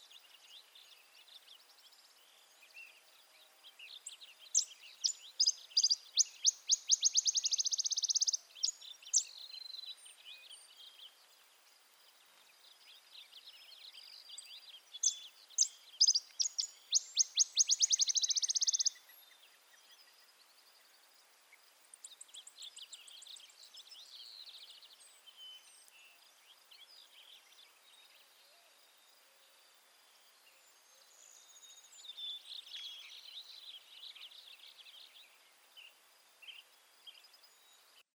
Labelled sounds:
Botteri's Sparrow (Peucaea botterii)
- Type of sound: song